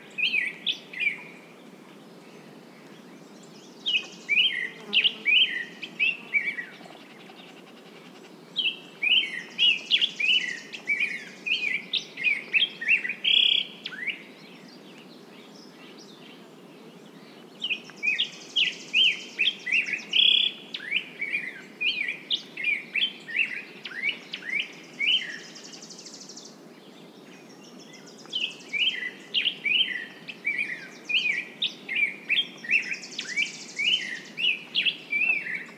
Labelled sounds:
Black-headed Grosbeak (Pheucticus melanocephalus)
- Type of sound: song